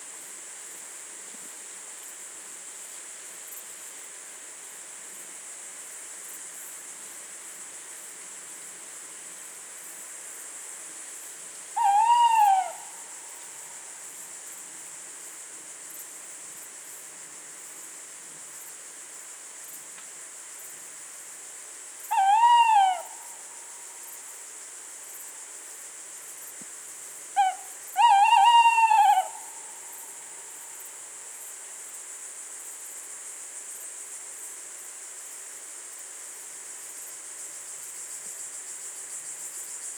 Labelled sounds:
Tawny Owl (Strix aluco)